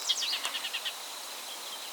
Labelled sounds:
Bell's Vireo (Vireo bellii)
- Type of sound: call
- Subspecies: pusillus
- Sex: male
- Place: Murrieta Creek, Riverside County, California, United States
- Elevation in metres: 360
- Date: 2016-04-17 10:30
- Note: Pair call isolated. Same individual as XC312742. Narrow, willow riparian. Baccharis, cottonwood, eucalyptus, tamarisk also present. High pass filter (2000Hz, 12dB rolloff). Amplified (25dB)